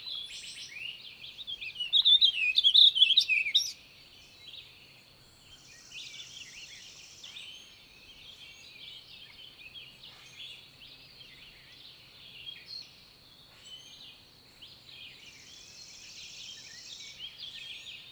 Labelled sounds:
Warbling Vireo (Vireo gilvus)
- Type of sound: song